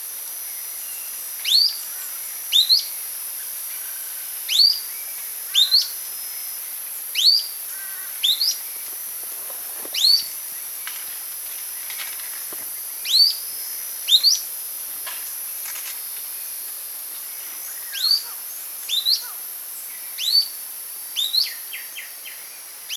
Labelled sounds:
Grey-bellied Spinetail (Synallaxis cinerascens)
- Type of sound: song